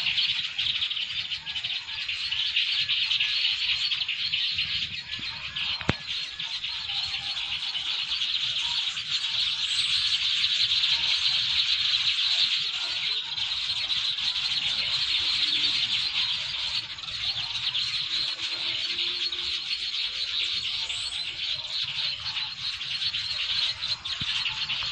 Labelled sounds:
Village Weaver (Ploceus cucullatus)
- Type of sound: song